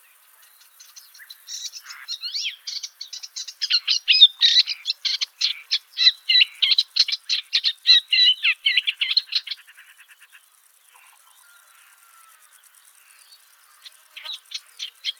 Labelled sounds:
Eastern Olivaceous Warbler (Iduna pallida)
- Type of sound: song
- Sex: male
- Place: Somova, Comuna Somova, Județul Tulcea, Romania
- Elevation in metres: 110
- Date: 2014-06-23 07:00